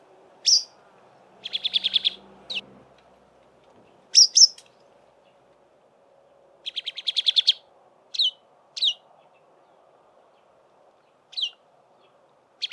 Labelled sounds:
Cape Wagtail (Motacilla capensis)
- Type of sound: song
- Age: adult
- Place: 12 Willeton Road (near Grahamstown), Western District, Eastern Cape, South Africa
- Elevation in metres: 600
- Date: 2021-06-12 16:00
- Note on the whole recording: Bird seen foraging for insects on a lawn in a suburban garden in early winter on a calm still morning